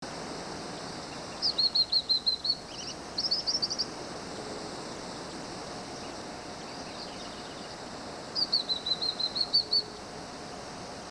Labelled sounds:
Masked Gnatcatcher (Polioptila dumicola)
- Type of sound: song
- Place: Estância Santa Maria - Jaguarão, Rio Grande do Sul, Brazil
- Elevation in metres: 25
- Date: 2003-12-28